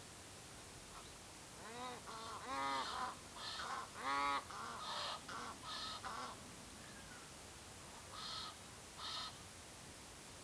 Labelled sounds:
Egyptian Goose (Alopochen aegyptiaca)
- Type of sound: call
- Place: Suedsee, Laupheim, Biberach, Tübingen, Baden-Württemberg, Germany
- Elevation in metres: 500
- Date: 2023-09-16 18:00